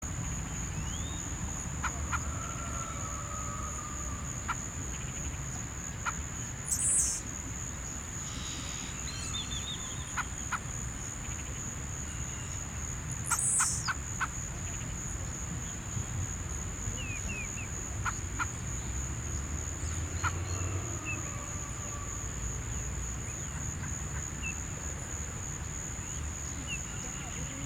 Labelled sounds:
Clay-colored Thrush (Turdus grayi)
- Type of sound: call
- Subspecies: casius
- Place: Arenal Observatory Lodge, Fortuna, Costa Rica
- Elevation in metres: 260
- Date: 2017-01-13 06:30